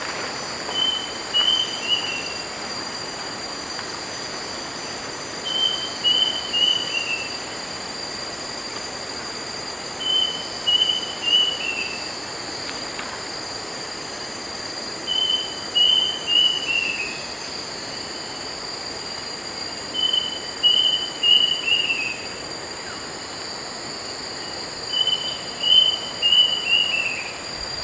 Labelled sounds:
Plaintive Cuckoo (Cacomantis merulinus)